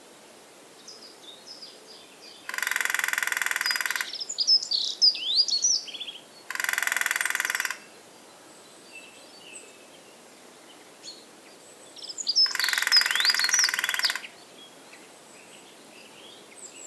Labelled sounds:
Lesser Spotted Woodpecker (Dryobates minor)